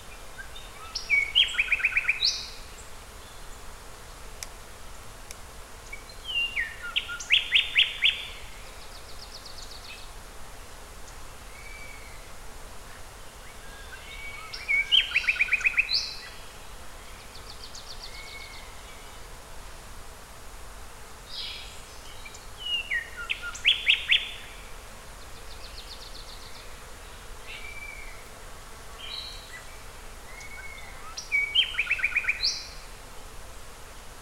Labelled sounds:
Sinaloa Wren (Thryophilus sinaloa)
- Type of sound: song